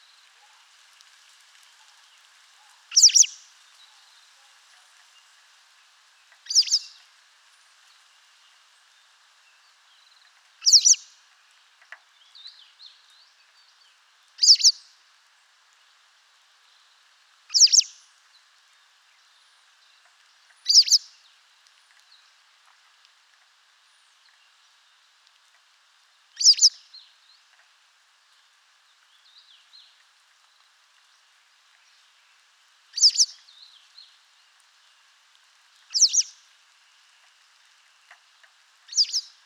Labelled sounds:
White Wagtail (Motacilla alba)